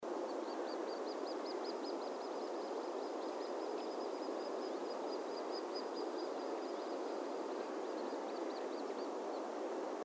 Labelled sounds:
Little Grebe (Tachybaptus ruficollis)
- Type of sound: begging call, call
- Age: juvenile, nestling
- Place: Gebrande Kamp, Milsbeek, Netherlands
- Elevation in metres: 10
- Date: 2020-07-24 08:27
- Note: Three juveniles fed by one adult